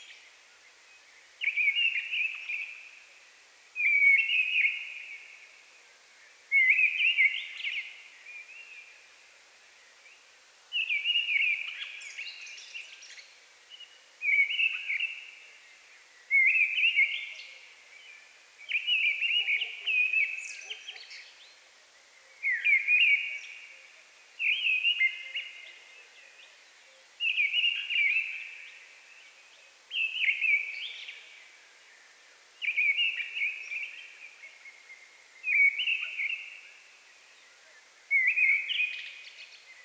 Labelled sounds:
Mistle Thrush (Turdus viscivorus)
- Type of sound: song